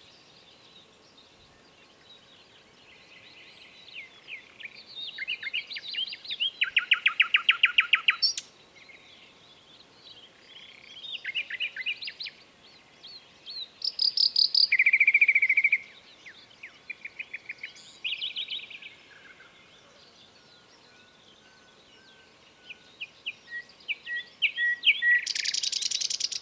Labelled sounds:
Common Nightingale (Luscinia megarhynchos)
- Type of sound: song